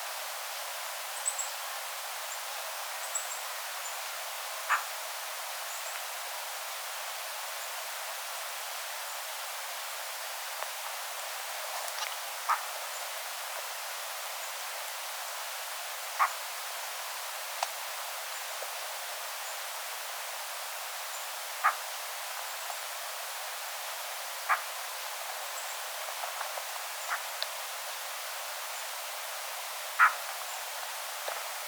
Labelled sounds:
Olive-flanked Ground Robin (Cossypha anomala)